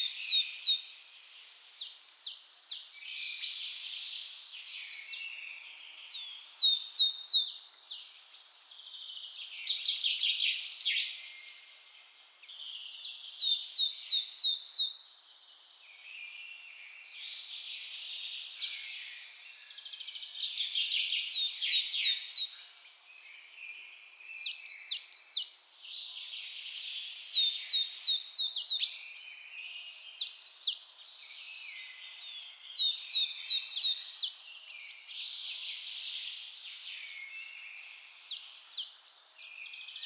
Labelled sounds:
Willow Tit (Poecile montanus)
- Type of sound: song